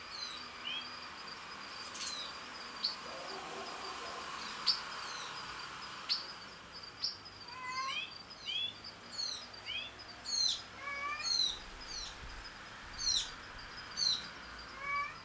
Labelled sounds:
Variable Oriole (Icterus pyrrhopterus)
- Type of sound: call
- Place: Chajari, Dpto. Federacion, Entre Rios, Argentina
- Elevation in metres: 61
- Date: 2009-05-19 12:11
- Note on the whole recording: One adult and two juvenile